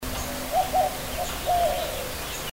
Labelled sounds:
White-winged Dove (Zenaida asiatica)
- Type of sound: song
- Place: Kerr Wildlife Management Area, Kerr County, Texas, United States
- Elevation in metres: 650
- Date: 2013-06-28 08:00